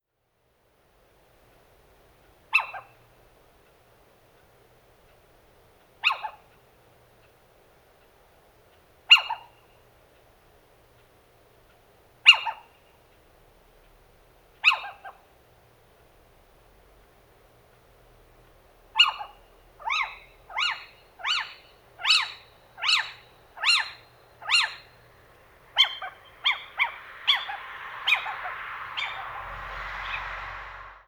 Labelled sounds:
Little Owl (Athene noctua)
- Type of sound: call
- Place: Merselo, Venray, Limburg, Netherlands
- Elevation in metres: 30
- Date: 2019-09-03 00:30